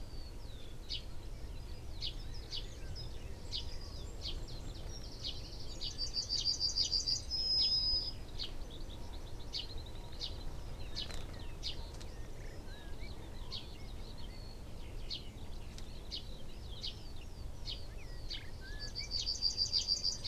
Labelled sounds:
Common Chiffchaff (Phylloscopus collybita)